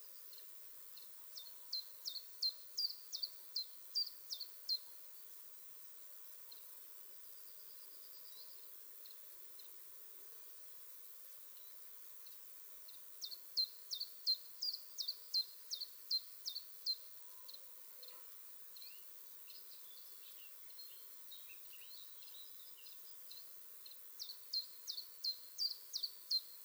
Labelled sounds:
Common Chiffchaff (Phylloscopus collybita)